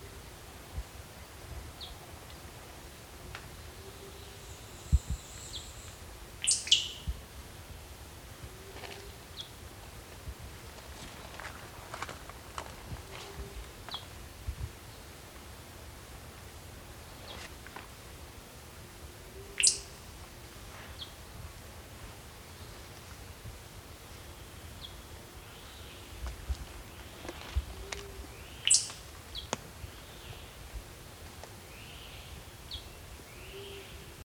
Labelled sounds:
Lesser Melampitta (Melampitta lugubris)
- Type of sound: call